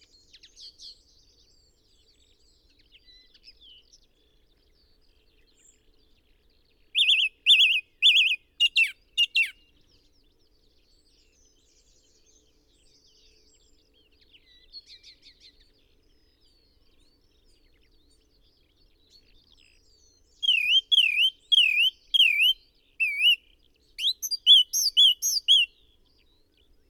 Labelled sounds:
Song Thrush (Turdus philomelos)
- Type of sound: song